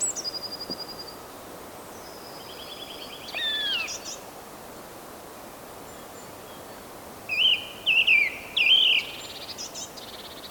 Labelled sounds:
Song Thrush (Turdus philomelos)
- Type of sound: song